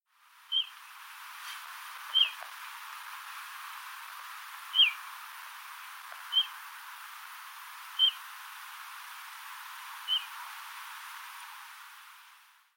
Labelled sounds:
Little Ringed Plover (Charadrius dubius)
- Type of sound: flight call
- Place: Eriskircher Ried FN, Bodenseekreis, Friedrichshafen, Baden-Württemberg, Germany
- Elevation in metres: 400
- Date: 2017-06-04 23:30